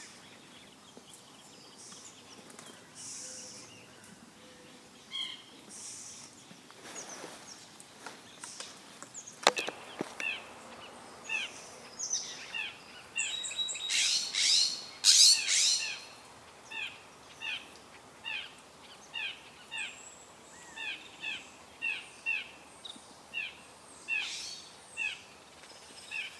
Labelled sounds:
California Scrub Jay (Aphelocoma californica)
- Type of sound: call